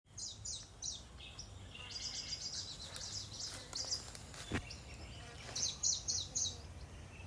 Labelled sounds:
Red-headed Myzomela (Myzomela erythrocephala)
- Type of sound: song
- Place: Coconut Grove, City of Darwin, Northern Territory, Australia
- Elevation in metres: 10
- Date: 2023-07-05 13:00
- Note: One or possibly two birds calling in the mangroves at Orchard road